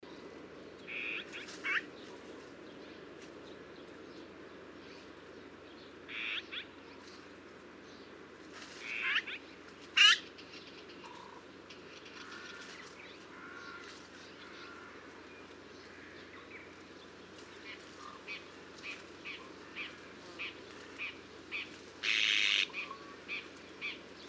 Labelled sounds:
Azure-winged Magpie (Cyanopica cyanus)
- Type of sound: call
- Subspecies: cyanus
- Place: Khairkan Uul below, Mongolia
- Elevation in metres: 1260
- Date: 2013-06-10 12:03